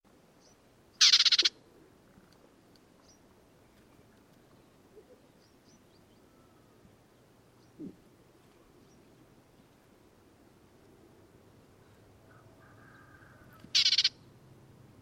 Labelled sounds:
Lesser Whitethroat (Curruca curruca)
- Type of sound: call
- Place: Yanqul, Oman
- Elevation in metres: 650
- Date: 2010-01-04 08:00
- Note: Call of a wintering individual of some of the Central Asian subspecies. Perhaps ssp minula or halimodendri